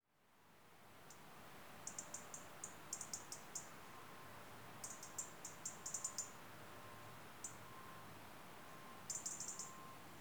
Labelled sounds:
European Robin (Erithacus rubecula)
- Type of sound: call
- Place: Gemeinde Schlins (near Schlins), Feldkirch, Vorarlberg, Austria
- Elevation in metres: 550
- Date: 2021-12-16 16:25
- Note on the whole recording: at dusk ZOOM H4n Pro (+ Windshield) hidden on the ground, in our garden, edge of forest recording not modified